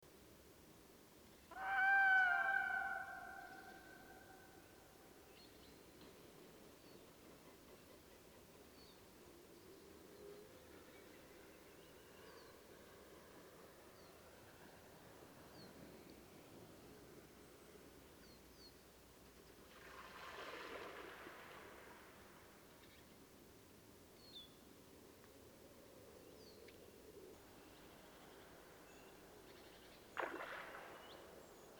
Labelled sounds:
Red-throated Loon (Gavia stellata)
- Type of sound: call
- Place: Tivedens National Park, Västergötland, Sweden
- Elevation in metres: 170
- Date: 2014-07-21 05:13